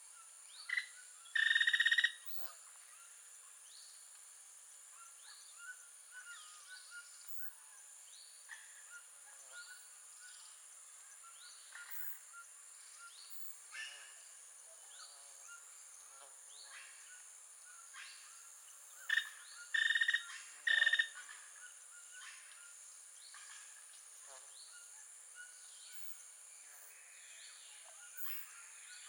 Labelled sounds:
Flammulated Bamboo Tyrant (Hemitriccus flammulatus)
- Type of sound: call
- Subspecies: flammulatus
- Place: Área Protegida y Reserva Natural Aquicuana, near Riberalta, Bolivia
- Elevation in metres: 140
- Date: 2023-10-19 18:13